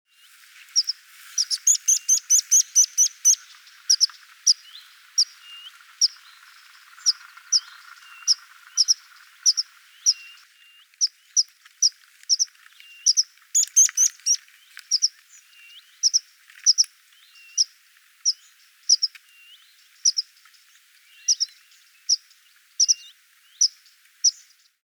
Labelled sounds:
Meadow Pipit (Anthus pratensis)
- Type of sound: alarm call
- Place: Llyn Brianne, United Kingdom
- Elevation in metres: 280
- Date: 2018-06-12 15:30